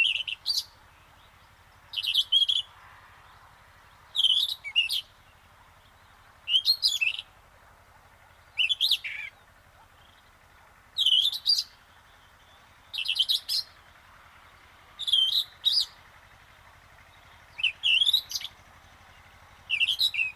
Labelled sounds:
Rufous-tailed Scrub Robin (Cercotrichas galactotes)